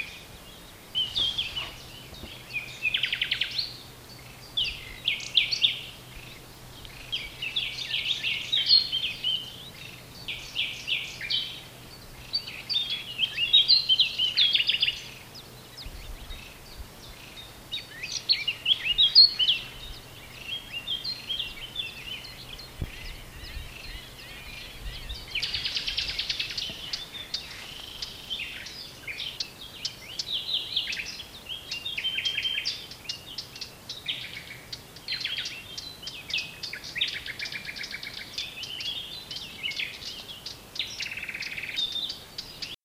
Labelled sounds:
Eurasian Blackcap (Sylvia atricapilla)